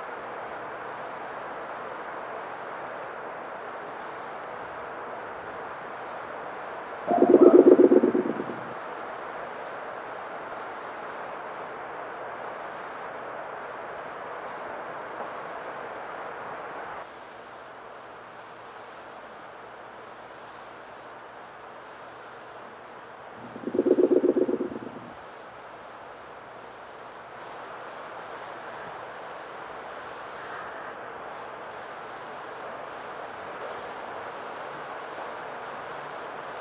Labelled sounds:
Tawny-browed Owl (Pulsatrix koeniswaldiana)
- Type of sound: song